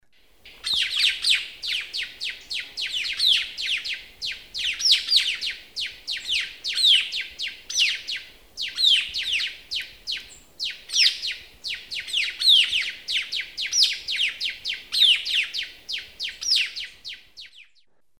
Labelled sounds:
White-capped Tanager (Sericossypha albocristata)
- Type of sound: call, duet, duet or calls
- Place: Napo: 'Cabañas San Isidro', 1-2 km SW Cosanga, Ecuador
- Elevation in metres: 1940